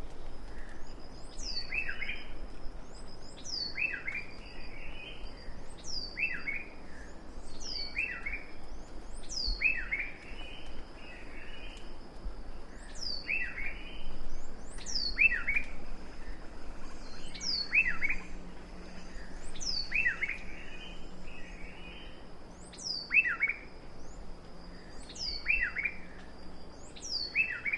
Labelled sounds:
Grey-breasted Wood Wren (Henicorhina leucophrys)
- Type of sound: song